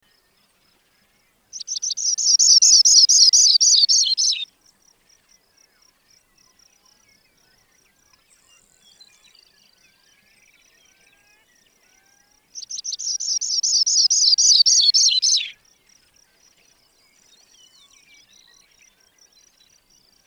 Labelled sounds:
Sprague's Pipit (Anthus spragueii)
- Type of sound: song
- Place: Bowdoin National Wildlife Refuge, Phillips Co., Montana, United States
- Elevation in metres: 700
- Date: 2014-05-27 08:30
- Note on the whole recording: natural vocalization; song in display flight from a bird over high quality tallgrass prairie. During the prolonged display flight the bird was fluttering high (at the limit of my sight, maybe 70m) above the prairie. When it would sing it would glide, then after singing it would flutter and move slightly before singing again. The whole display lasted about 15-20 minutes before it would plummet to the ground for a short rest and begin displaying again